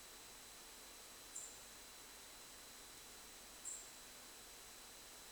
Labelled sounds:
Song Thrush (Turdus philomelos)
- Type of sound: nocturnal flight call
- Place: Hov, Uppsala, Uppsala län, Sweden
- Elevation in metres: 30
- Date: 2021-09-27 02:56